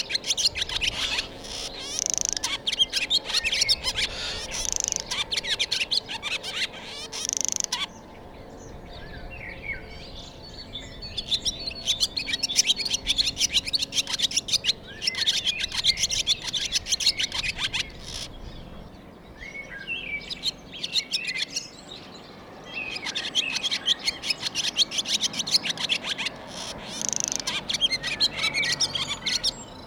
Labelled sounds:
Barn Swallow (Hirundo rustica)
- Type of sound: song
- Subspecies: rustica
- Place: Gedser, Danmarksgade, Denmark
- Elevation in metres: 8
- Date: 2014-05-21 15:33
- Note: Breeding in the area